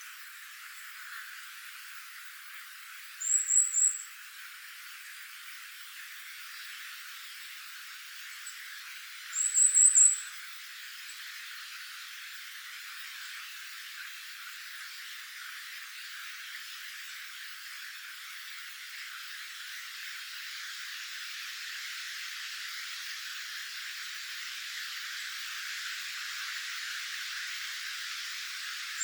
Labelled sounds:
Goldcrest (Regulus regulus)
- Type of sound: call